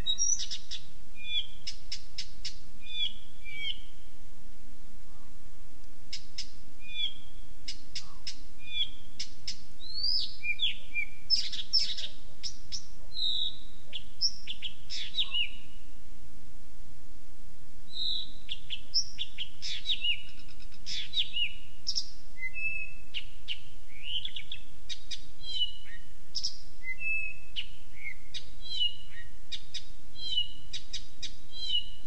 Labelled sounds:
Blyth's Reed Warbler (Acrocephalus dumetorum)
- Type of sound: song